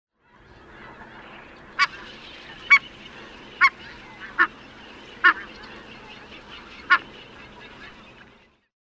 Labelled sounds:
Ross's Goose (Anser rossii)
- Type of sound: flight call
- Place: Vendel Road, Salton Sea NWR, Brawley, Imperial County, California, United States
- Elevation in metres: -70
- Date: 2018-01-19 11:01